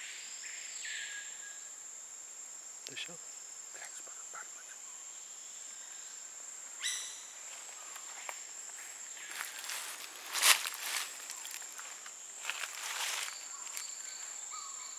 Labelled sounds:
Guianan Red Cotinga (Phoenicircus carnifex)
- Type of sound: call